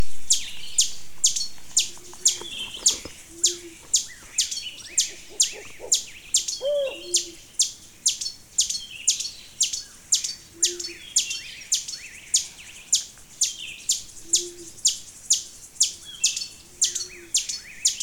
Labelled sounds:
Common Bush Tanager (Chlorospingus flavopectus)
- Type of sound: song
- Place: Apa-Apa, La Paz, BO, Bolivia
- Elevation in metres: 2400
- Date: 2005-04-12 05:39
- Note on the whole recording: Habitat: Cloudforest. Weather: Clearish, drizzle later. Perch height: 3m. Distance to observer: 10m. Id-ed by: Voice. Sex of main vocalizer: ?. Number vocalizing: 1